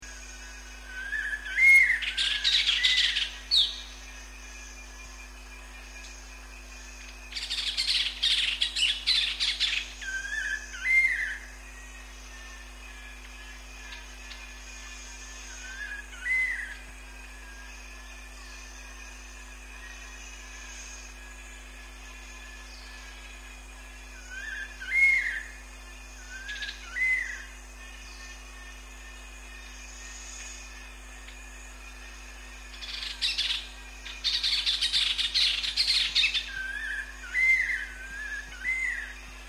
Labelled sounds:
Western Bearded Greenbul (Criniger barbatus)
- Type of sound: song
- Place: Tiwai Island, Sierra Leone
- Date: 2006-12-05